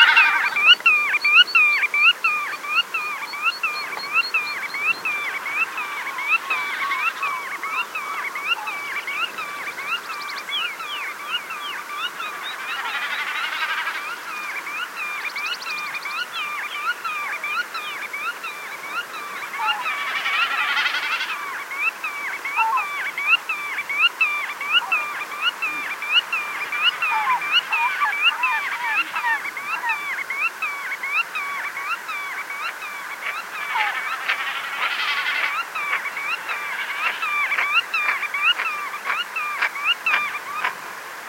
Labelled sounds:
Black-tailed Godwit (Limosa limosa)